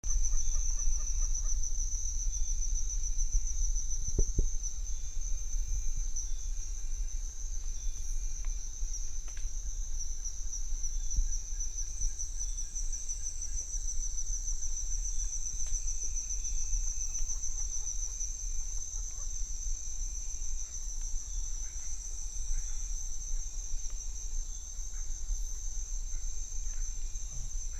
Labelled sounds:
Grey-headed Kite (Leptodon cayanensis)
- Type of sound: song
- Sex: male
- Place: Porto Velho, Rondônia, Brazil
- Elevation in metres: 100
- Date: 2011-02-18 08:00